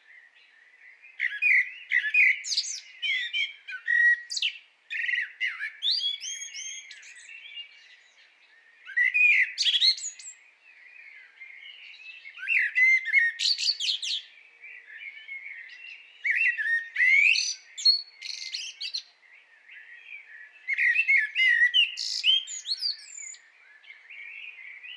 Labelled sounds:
Common Blackbird (Turdus merula)
- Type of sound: song